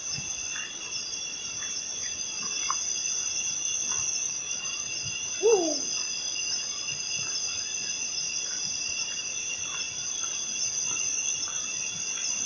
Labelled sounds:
Black-banded Owl (Strix huhula)
- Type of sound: call
- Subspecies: albomarginata
- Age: adult
- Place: Parque Provincial caá Yarí, departamento Guaraní, Misiones, Argentina
- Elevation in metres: 550
- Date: 2019-03-31 20:20
- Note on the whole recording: Estrato alto, oculto, borde de selva. Selva Atlántica Interior, Parque Provincial Caá Yarí, Biósfera Yabotí